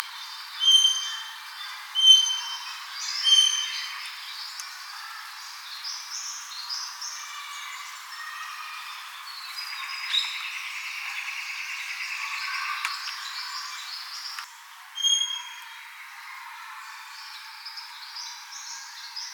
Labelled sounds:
Australian King Parrot (Alisterus scapularis)
- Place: Manorina, D'Aguilar National Park (near Mount Nebo), Moreton Bay Region, Queensland, Australia
- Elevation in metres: 480
- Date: 2023-09-30 09:00
- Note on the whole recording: Filtrada con Audacity